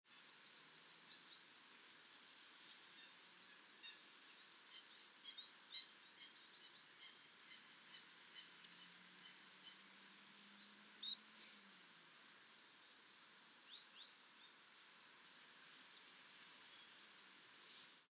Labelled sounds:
Short-toed Treecreeper (Certhia brachydactyla)
- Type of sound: song
- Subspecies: brachydactyla
- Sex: male
- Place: Warszawa, Warszawa, mazowieckie, Poland
- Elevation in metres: 110
- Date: 2015-01-17 14:00
- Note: Lonely male